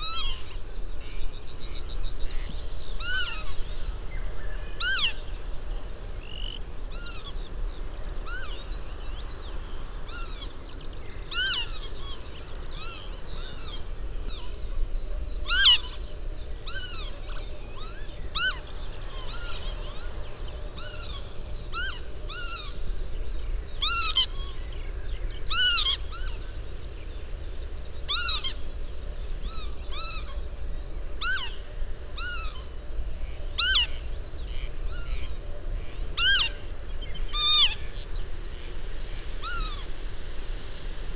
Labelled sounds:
Northern Lapwing (Vanellus vanellus)
- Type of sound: alarm call